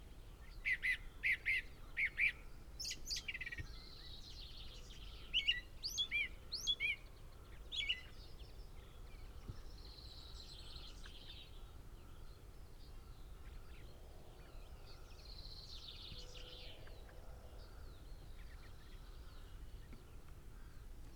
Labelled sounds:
Song Thrush (Turdus philomelos)
- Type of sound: song
- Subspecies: clarkei
- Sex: male
- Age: adult
- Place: Ryedale District, (near Weaverthorpe), North Yorkshire, England, United Kingdom
- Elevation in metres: 120
- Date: 2021-03-07 07:47